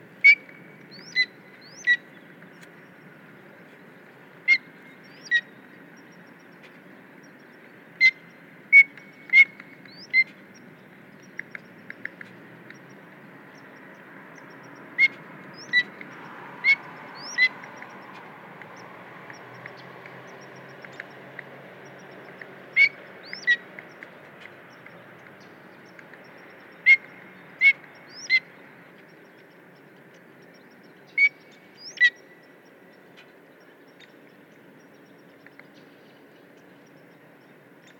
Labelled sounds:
Blue Jay (Cyanocitta cristata)
- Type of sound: call, imitation
- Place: HBHS Hollis, Hillsborough County, New Hampshire, United States
- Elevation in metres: 130
- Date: 2021-01-04 10:00
- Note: Mimicry: Blue Jay imitating a Red-tailed Hawk